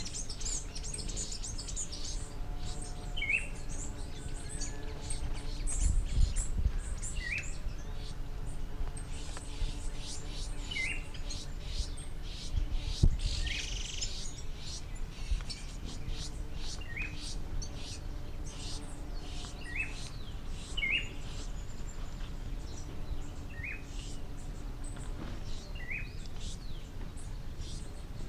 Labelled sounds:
Common Bush Tanager (Chlorospingus flavopectus)